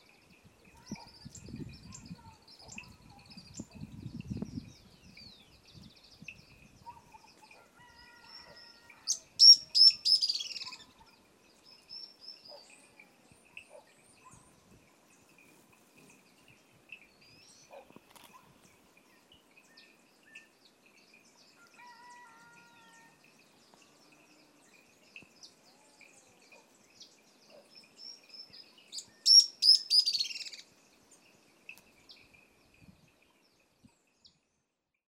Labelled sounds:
Line-cheeked Spinetail (Cranioleuca antisiensis)
- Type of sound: song